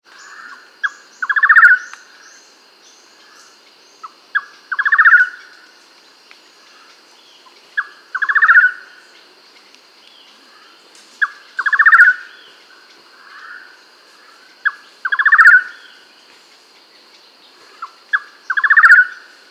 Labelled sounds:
Golden-naped Barbet (Psilopogon pulcherrimus)
- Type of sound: song
- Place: Mount Kinabalu, Sabah, Borneo, Malaysia
- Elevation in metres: 3600
- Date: 2014-01-04 11:43